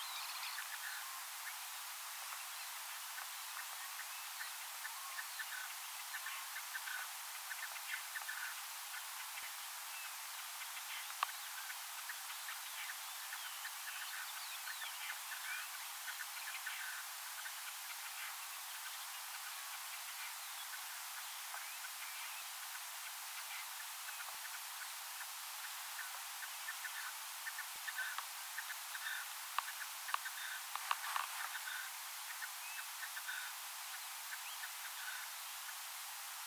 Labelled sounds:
Red-legged Partridge (Alectoris rufa)
- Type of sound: song
- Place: Campo de Belchite (near Vinaceite), Teruel, Aragón, Spain
- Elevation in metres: 240
- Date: 2015-03-08 07:00